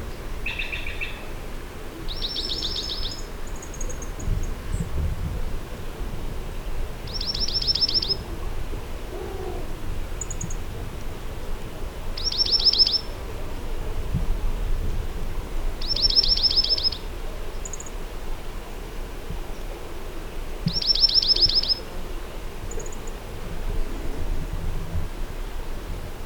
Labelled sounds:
Dark-eyed Junco (Junco hyemalis)